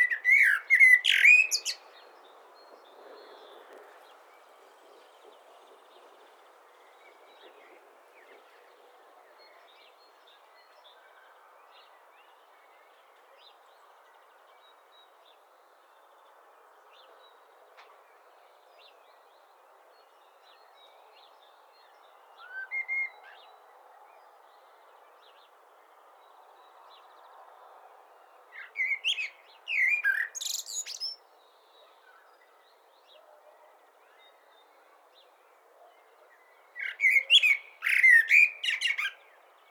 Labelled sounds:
Common Blackbird (Turdus merula)
- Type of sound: song